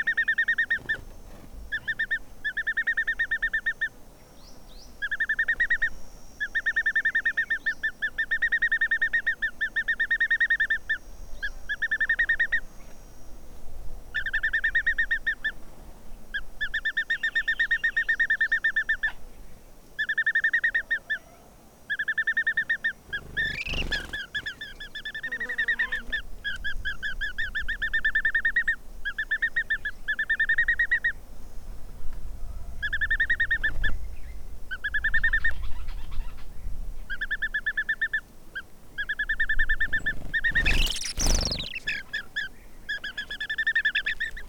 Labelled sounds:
Spot-flanked Barbet (Tricholaema lacrymosa)
- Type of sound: begging call